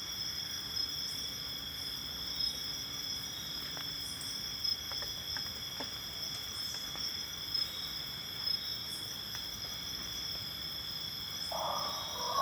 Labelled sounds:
Orange-footed Scrubfowl (Megapodius reinwardt)
- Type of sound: song